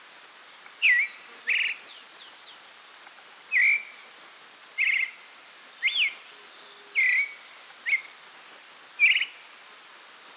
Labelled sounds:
Creamy-bellied Thrush (Turdus amaurochalinus)